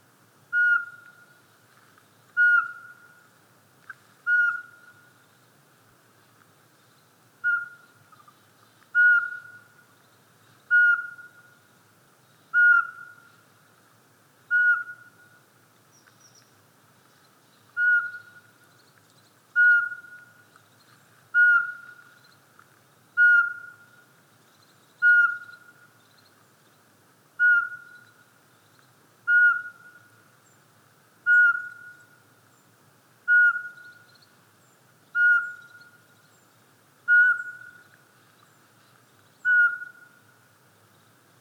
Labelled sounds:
Eurasian Pygmy Owl (Glaucidium passerinum)
- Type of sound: song